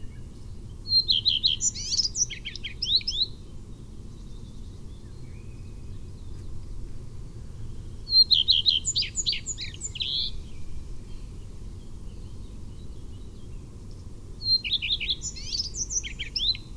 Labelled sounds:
Common Redstart (Phoenicurus phoenicurus)